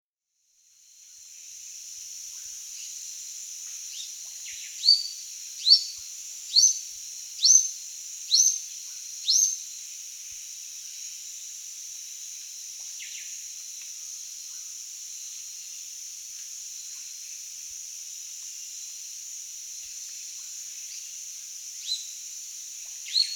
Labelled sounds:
Orange-eyed Flatbill (Tolmomyias traylori)
- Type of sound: song
- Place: Explornapo, Loreto, Peru
- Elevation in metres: 120
- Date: 2010-07-27 6:30